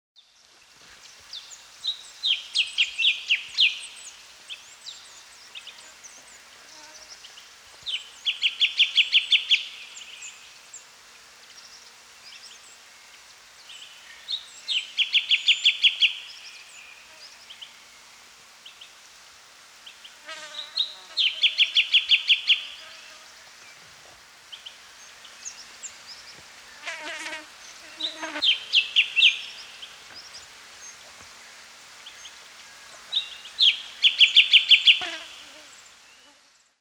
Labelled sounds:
Golden-fronted Leafbird (Chloropsis aurifrons)
- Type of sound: song
- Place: Chhep, Cambodia
- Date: 2002-03-15